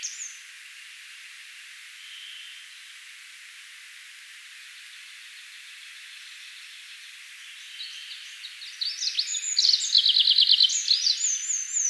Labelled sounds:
Olive-backed Pipit (Anthus hodgsoni)
- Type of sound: song